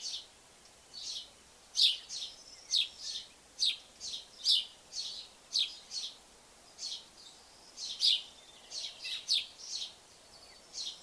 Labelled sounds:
House Sparrow (Passer domesticus)